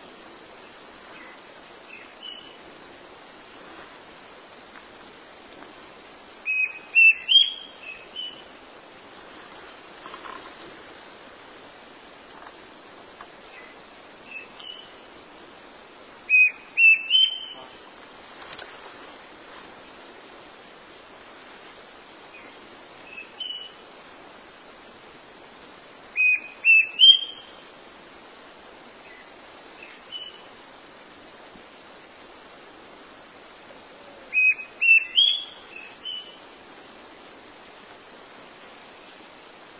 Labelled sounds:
Brown-banded Antpitta (Grallaria milleri)
- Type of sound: song